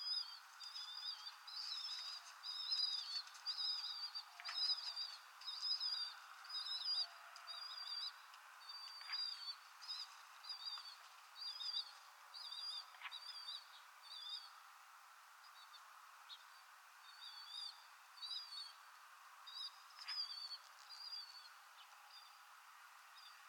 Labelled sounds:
Rock Dove (Columba livia)
- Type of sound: begging call